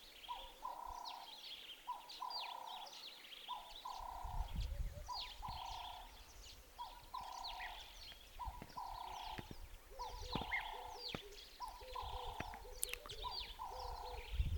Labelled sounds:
Ring-necked Dove (Streptopelia capicola)
- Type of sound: call